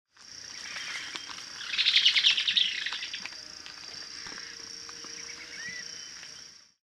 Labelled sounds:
Rufous-crowned Elaenia (Elaenia ruficeps)
- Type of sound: call
- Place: Zanderij, Airport area, Suriname
- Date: 2009-03-14